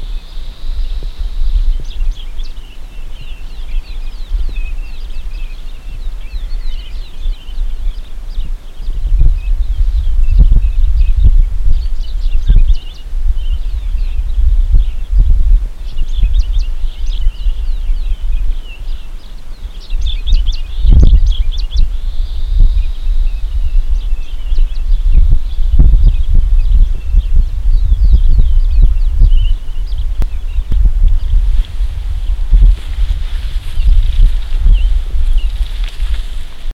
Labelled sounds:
Austral Negrito (Lessonia rufa)
- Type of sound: call